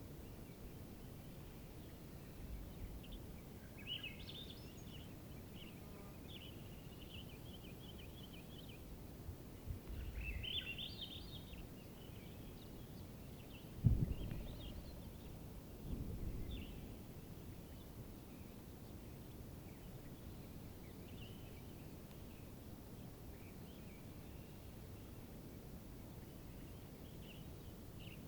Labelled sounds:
Swainson's Thrush (Catharus ustulatus)